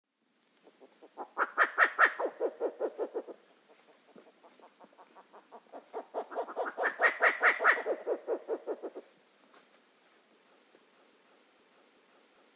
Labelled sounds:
Rufous-legged Owl (Strix rufipes)
- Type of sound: song
- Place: Parque Nacional La Campana, Chile
- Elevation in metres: 500
- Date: 2016-05-14 23:00
- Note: There were two individuals